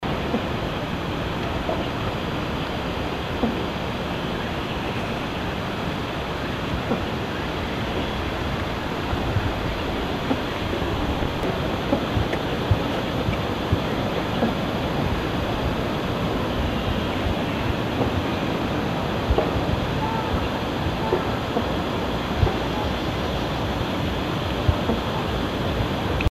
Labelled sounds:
Swinhoe's Pheasant (Lophura swinhoii)
- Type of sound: call
- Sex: female
- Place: Kwanghua (nr Fireflies), Zhuqi Township, Chiayi County, Taiwan
- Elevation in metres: 1200
- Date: 2014-05-02 09:27